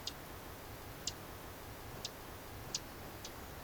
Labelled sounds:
Dusky Warbler (Phylloscopus fuscatus)
- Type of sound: call
- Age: adult
- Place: Arrondissement de Brest (near Ushant), Finistere, Brittany, France
- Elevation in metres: 20
- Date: 2021-10-27 10:15